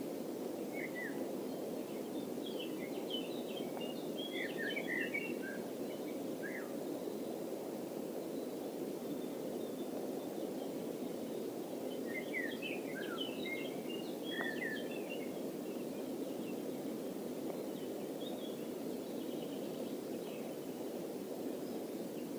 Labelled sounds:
Common Blackbird (Turdus merula)
- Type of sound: song